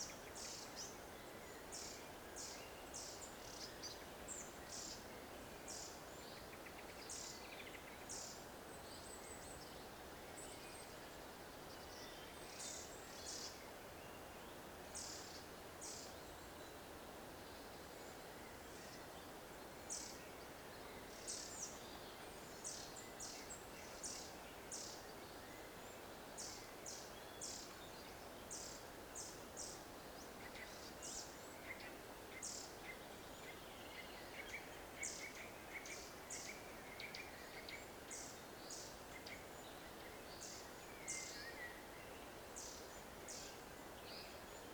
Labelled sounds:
Long-tailed Tit (Aegithalos caudatus)
- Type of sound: call